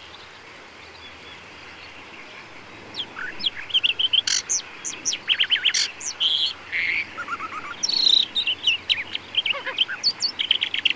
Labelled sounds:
Red-backed Shrike (Lanius collurio)
- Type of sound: song
- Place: Yekpyndy, Kazakhstan
- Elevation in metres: 352
- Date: 2011-05-25 17:44
- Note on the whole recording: L collurioXphoenicuroides hybrid